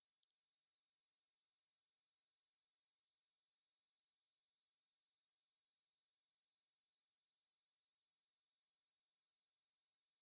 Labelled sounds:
Blue-and-black Tanager (Tangara vassorii)
- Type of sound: call